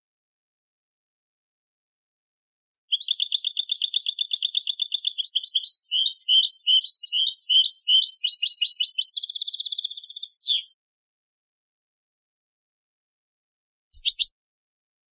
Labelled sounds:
European Goldfinch (Carduelis carduelis)
- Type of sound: song